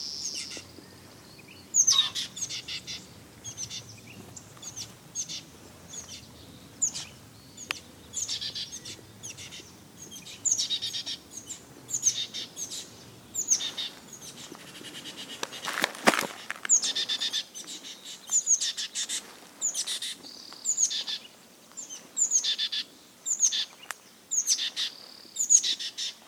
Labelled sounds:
Oak Titmouse (Baeolophus inornatus)